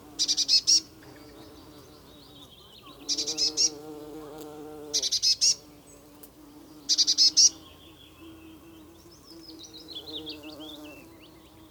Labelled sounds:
Eurasian Blue Tit (Cyanistes caeruleus)
- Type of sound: song
- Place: Helgøya, Ringsaker, Hedmark, Norway
- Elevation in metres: 280
- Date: 2023-05-18 11:49